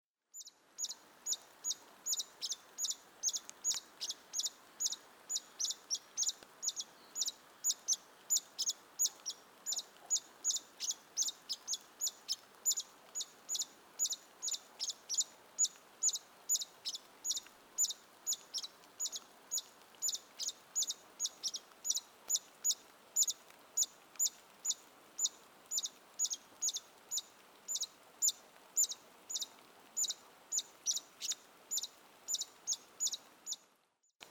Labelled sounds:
Streaked Laughingthrush (Trochalopteron lineatum)
- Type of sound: alarm call
- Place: Hanifl Centre, Landour (Mussoorie), Uttarakhand, India
- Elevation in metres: 2100
- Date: 2017-08-23 08:00
- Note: Scrubby hillside on the outskirts of a village. Bird was alarm-calling in response to a cat. Recorded from a distance of 8ft from bird. Light drizzling rain at the time of recording